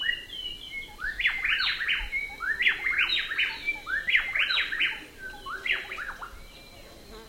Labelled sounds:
Whiskered Wren (Pheugopedius mystacalis)
- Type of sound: song
- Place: Ocaña, Agua de la Virgen, Cerro de la virgen, Norte de Santander, Colombia
- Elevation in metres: 1600
- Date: 2005-07-30 5:55